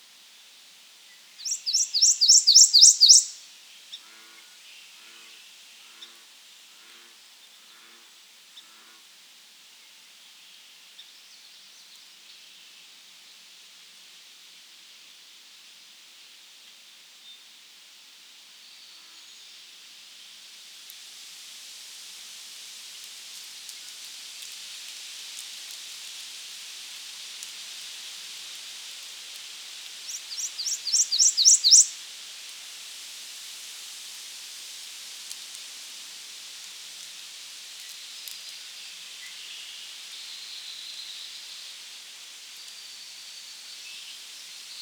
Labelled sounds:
Prothonotary Warbler (Protonotaria citrea)
- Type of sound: song